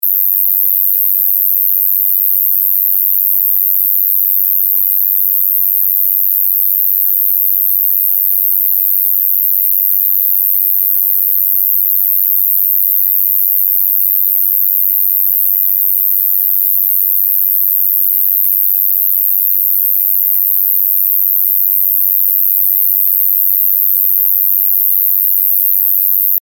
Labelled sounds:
Large Conehead (Ruspolia nitidula)
- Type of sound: song
- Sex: male
- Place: El Pla de l'Estany (near Porqueres), Girona, Catalunya, Spain
- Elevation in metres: 170
- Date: 2009-07-27